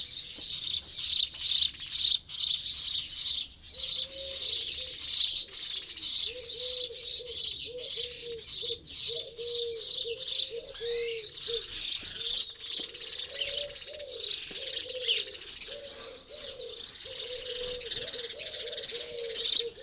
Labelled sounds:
House Sparrow (Passer domesticus)
- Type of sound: call
- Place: Ryedale District (near Helperthorpe), North Yorkshire, England, United Kingdom
- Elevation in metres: 80
- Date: 2018-05-31 07:03
- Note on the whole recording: House sparrow calls ... not filtered ... lavalier mic clipped to gutter ... recorded in mono ... background noise ... small house sparrow colony ... nesting under roof tiles ... also a nesting starling